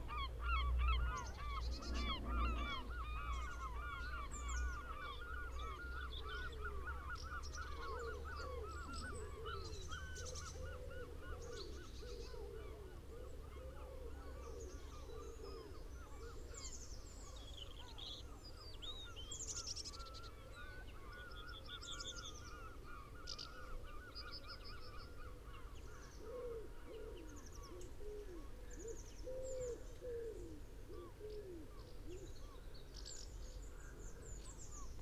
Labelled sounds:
European Herring Gull (Larus argentatus)